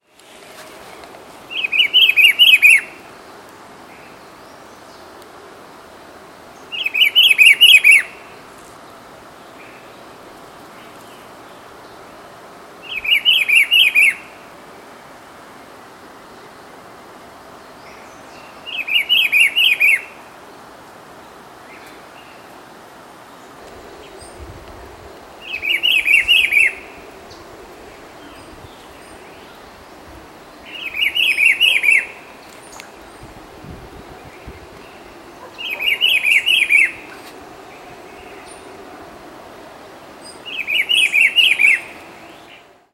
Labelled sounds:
Rufous-browed Peppershrike (Cyclarhis gujanensis)
- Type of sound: song
- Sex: male
- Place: Vale do Quilombo, Gramado, Rio Grande do Sul state, Brazil
- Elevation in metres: 600
- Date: 2013-10-29 08:00
- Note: Bird singing in the atlantic rainforest;, near the small unpaved road